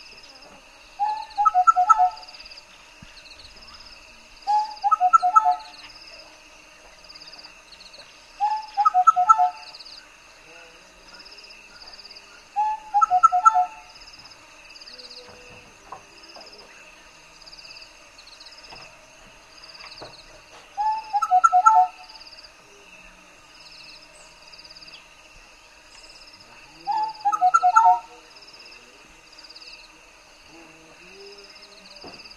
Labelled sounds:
Tropical Boubou (Laniarius major)